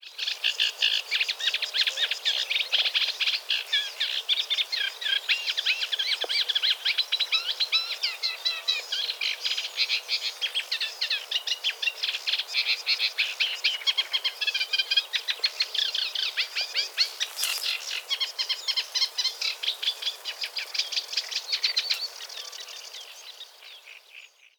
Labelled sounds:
Eurasian Reed Warbler (Acrocephalus scirpaceus)
- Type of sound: song
- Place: Kirkkojärvi, Hamina, Kymenlaakso, Finland
- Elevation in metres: 0
- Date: 2017-05-27 11:10